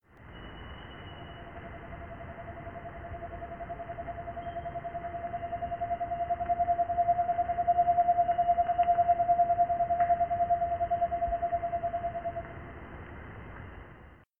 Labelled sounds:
Tawny-bellied Screech Owl (Megascops watsonii)
- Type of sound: song
- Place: BDFFP, Amazonas state, Brazil
- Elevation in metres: 110